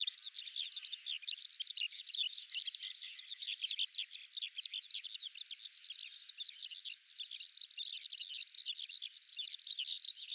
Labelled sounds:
Eurasian Skylark (Alauda arvensis)
- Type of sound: song
- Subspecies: japonica
- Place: Erimo-chō, Hokkaidō, Japan
- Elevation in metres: 30
- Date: 2015-07-05 12:00